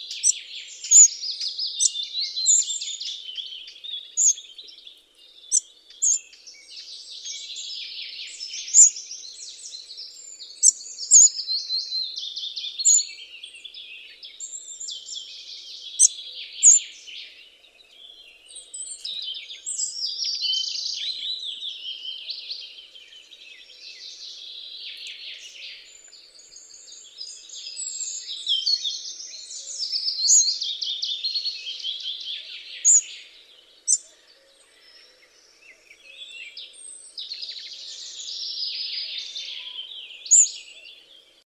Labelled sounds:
Spotted Flycatcher (Muscicapa striata)
- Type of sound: call